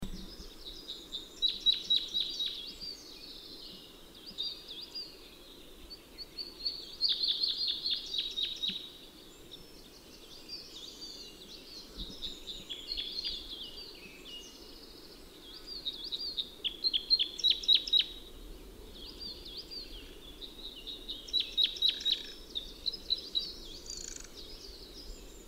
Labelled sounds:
Red Crossbill (Loxia curvirostra)
- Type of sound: song
- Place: Sila National Park, Province of Cosenza, Calabria, Italy
- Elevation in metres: 1500
- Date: 2013-06-25 08:30
- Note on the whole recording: Song issued on the top of a conifer